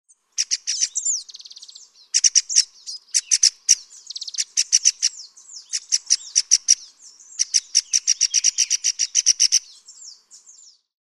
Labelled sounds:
Rufous Sibia (Heterophasia capistrata)
- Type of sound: call
- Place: NW of Pangot, Uttarakhand, India
- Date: 2019-04-12 08:30